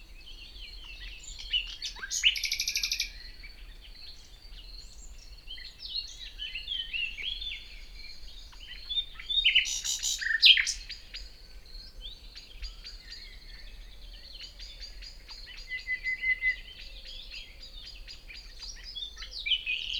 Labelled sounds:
Common Nightingale (Luscinia megarhynchos)
- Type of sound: song